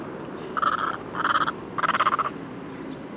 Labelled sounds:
Great Egret (Ardea alba)
- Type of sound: flight call
- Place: Budai Township, Taiwan
- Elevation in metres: 0
- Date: 2020-11-04 10:00